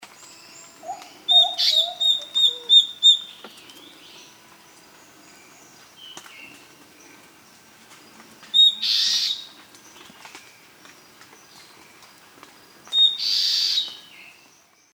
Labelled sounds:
Ochre-rumped Antbird (Drymophila ochropyga)
- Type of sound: call, song
- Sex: male
- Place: Boa Nova, BA - wet forest, Brazil
- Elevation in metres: 825
- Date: 2002-07-23 07:19
- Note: Humid forest. This is an unusual example of the ST5 multi-note call, with a single harsh note interposed